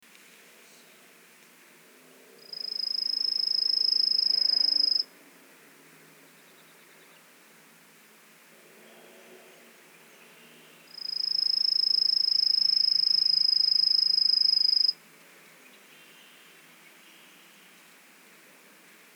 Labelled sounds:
Chipping Sparrow (Spizella passerina)
- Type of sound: song
- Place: Morton Arboretum, DuPage County, Illinois, United States
- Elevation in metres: 220
- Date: 2018-04-29 13:06
- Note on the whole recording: Very fast musical song